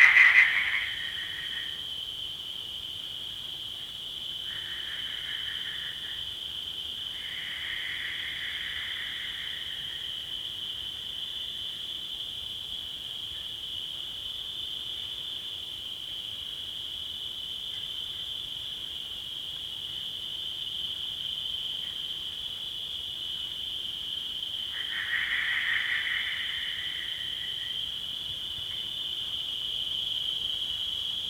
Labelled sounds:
Mottled Owl (Strix virgata)